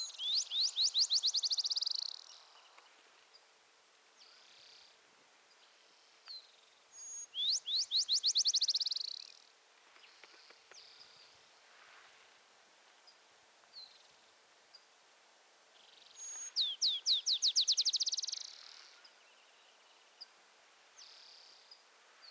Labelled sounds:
Black-chinned Sparrow (Spizella atrogularis)
- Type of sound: song